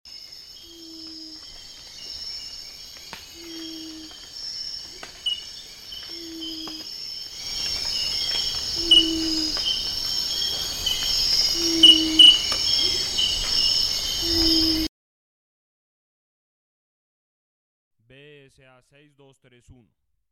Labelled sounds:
Ruddy Quail-Dove (Geotrygon montana)
- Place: PNN Chiribiquete, cunaré- Amú, Colombia
- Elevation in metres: 350
- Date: 2001-01-02